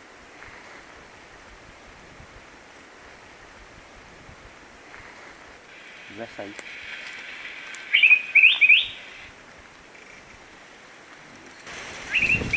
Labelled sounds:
Helmeted Manakin (Antilophia galeata)
- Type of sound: call